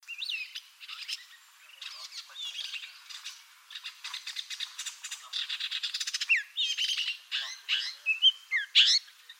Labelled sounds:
Burmese Shrike (Lanius collurioides)
- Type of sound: song
- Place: Tmat Boey, Preah Vihear Province, Cambodia
- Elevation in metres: 70
- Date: 2015-03-05 09:30